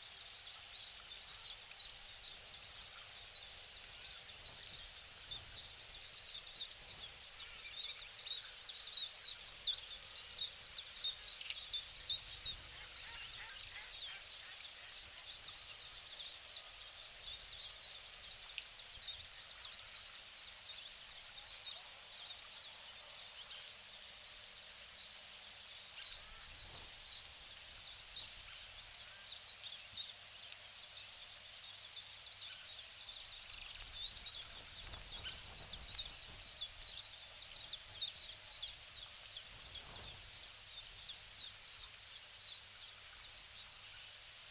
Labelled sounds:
Common Chiffchaff (Phylloscopus collybita)